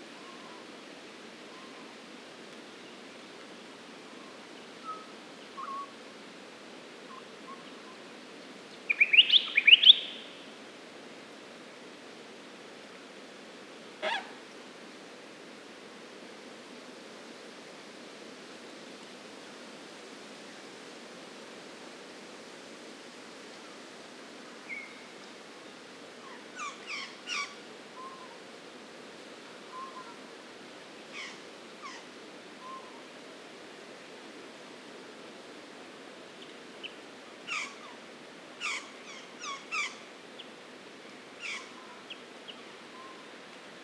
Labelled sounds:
White-plumed Honeyeater (Ptilotula penicillata)